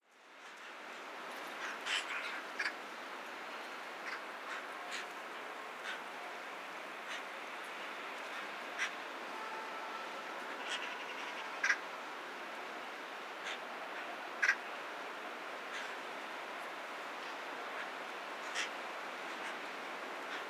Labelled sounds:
Eurasian Magpie (Pica pica)
- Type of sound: call
- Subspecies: pica
- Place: Marseille, Bouches-du-Rhone, Provence-Alpes-Côte d'Azur, France
- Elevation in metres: 130
- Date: 2015-03-29 10:30
- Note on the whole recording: A group of birds chatting on an antenna. Sennheiser ME66 +FEL 3.5 MX + Sony M10; high-pass filter (2500Hz, 6dB)